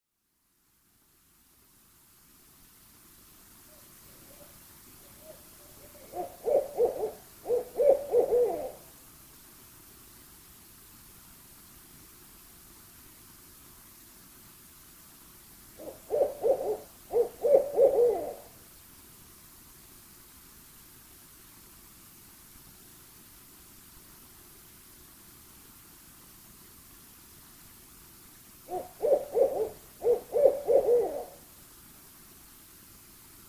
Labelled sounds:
Barred Owl (Strix varia)
- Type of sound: call
- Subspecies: georgica
- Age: adult
- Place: Skidaway Island, Chatham County, GA USA, United States
- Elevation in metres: 0
- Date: 2020-02-23 05:30
- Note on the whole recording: Barred Owl calling from a forest edge on a waste water recycling spray field